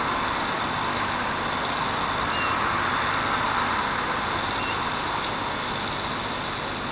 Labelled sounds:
European Golden Plover (Pluvialis apricaria)
- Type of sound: nocturnal flight call
- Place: Great Britain (near Stirling), Stirling, Scotland, United Kingdom
- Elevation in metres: 20
- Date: 2020-04-18 22:24
- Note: High pass filter